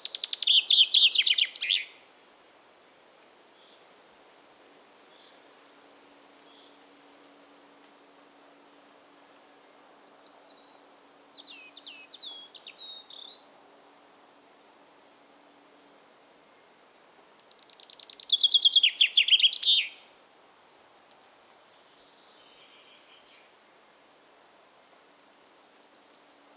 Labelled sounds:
Common Chaffinch (Fringilla coelebs)
- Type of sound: song